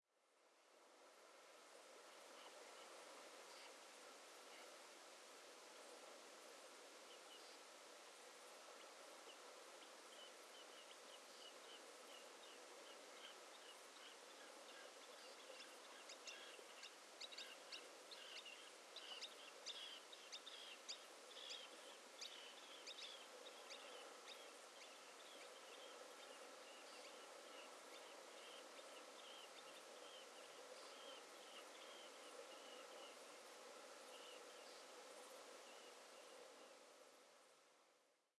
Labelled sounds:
Sanderling (Calidris alba)
- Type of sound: nocturnal flight call
- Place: Landsort, Nynäshamn Municipality, Stockholms län, Sweden
- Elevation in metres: 10
- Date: 2022-09-25 05:00
- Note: Among a passing Dunlin flock giving high 'kip' calls